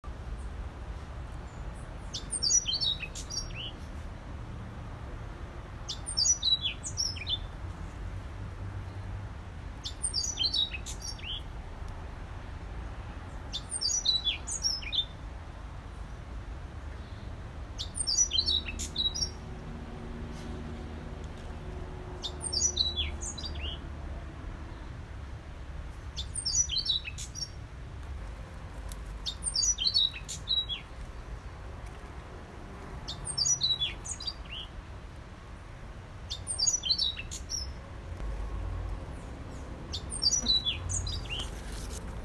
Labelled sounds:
Orange-billed Nightingale-Thrush (Catharus aurantiirostris)
- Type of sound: song
- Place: Bioparque Mariposario Bonita Farm, Dosquebradas, Risaralda, Colombia
- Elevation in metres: 1400
- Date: 2018-06-08 03:37